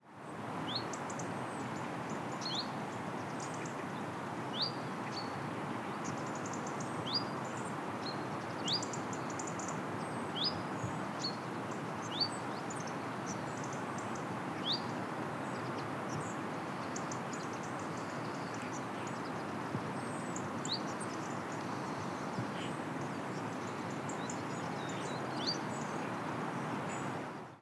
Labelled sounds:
Common Chiffchaff (Phylloscopus collybita)
- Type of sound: call
- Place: Vila Nova de Cacela (near Tavira), Vila Real de Santo António, Faro, Portugal
- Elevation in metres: 0
- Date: 2019-10-27 07:25